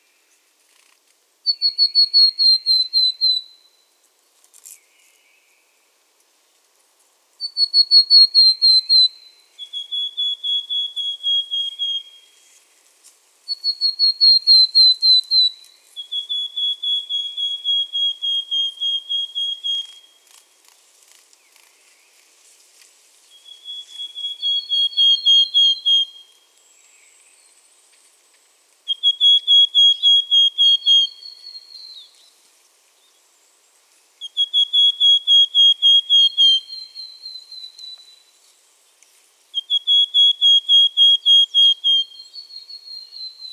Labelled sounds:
Willow Tit (Poecile montanus)
- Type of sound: song, two males countersinging
- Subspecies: salicarius
- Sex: male
- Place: Włodawa, włodawski, lubelskie, Poland
- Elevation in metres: 170
- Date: 2019-03-19 09:00